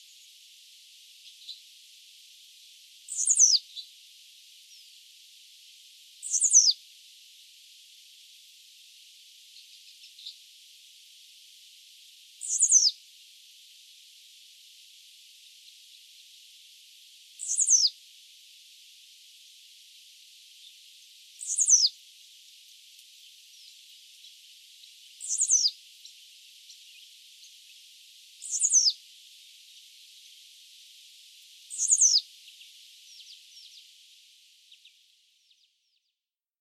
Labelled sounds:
Blue-black Grassquit (Volatinia jacarina)
- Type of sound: song